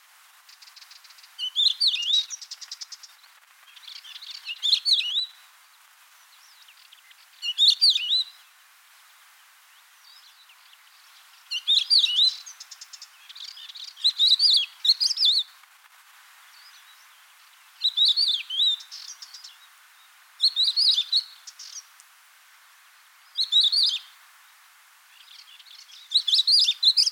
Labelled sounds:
Thekla's Lark (Galerida theklae)
- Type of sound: call